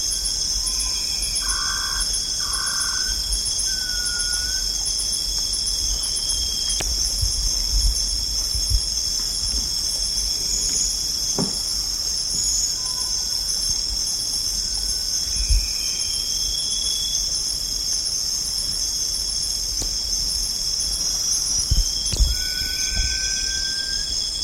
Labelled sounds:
Sunda Frogmouth (Batrachostomus cornutus)
- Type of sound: song